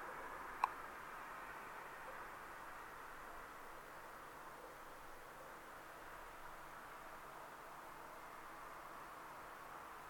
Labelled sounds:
Tawny Owl (Strix aluco)
- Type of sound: subsong